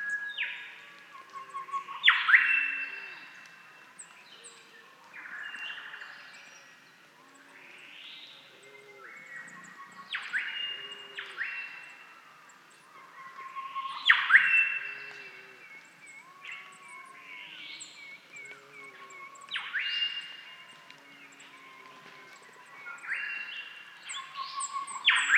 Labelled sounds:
Grey Shrikethrush (Colluricincla harmonica)
- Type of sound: song